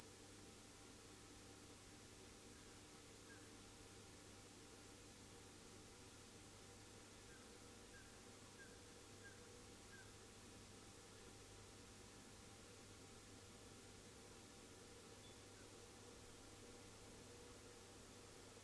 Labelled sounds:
Common Scoter (Melanitta nigra)
- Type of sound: nocturnal flight call
- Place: Great Britain (near Biggleswade), Central Bedfordshire, England, United Kingdom
- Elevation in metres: 30
- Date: 2020-03-26 01:40